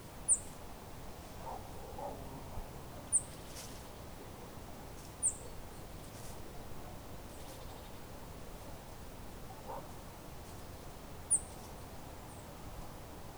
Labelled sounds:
Rock Bunting (Emberiza cia)
- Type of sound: call
- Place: Vác, DDC agyagbánya alsó (near Vác), Vác District, Pest County, Hungary
- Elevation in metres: 220
- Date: 2014-12-26 09:30
- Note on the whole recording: Not modified. Two birds responding to playback in a carpark below a quarry